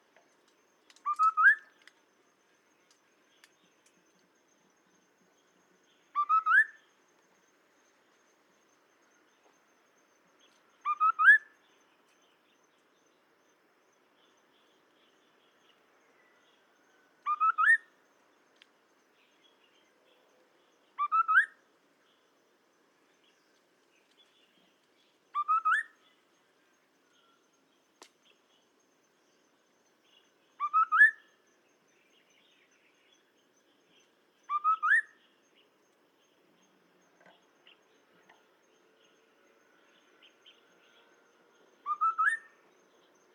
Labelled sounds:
Streak-breasted Scimitar Babbler (Pomatorhinus ruficollis)
- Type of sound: song
- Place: Kadoorie Farm and Botanic Garden, New Territories, Hong Kong, China
- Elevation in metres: 550
- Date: 2001-10-16 08:30
- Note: Evergreen broadleaf closed-canopy shrubland. 12dB HP 600Hz. Birds in HK are presumed derived from an ex-captive population as it lies some distance away from the native range. On plumage they appear to most resemble hunanensis